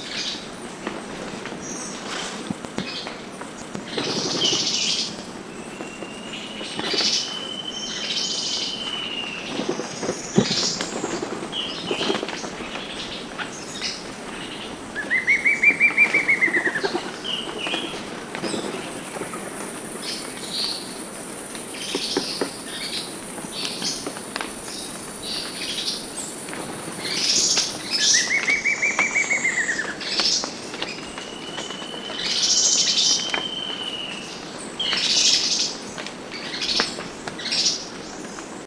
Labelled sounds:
Olive-green Tanager (Orthogonys chloricterus)
- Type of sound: call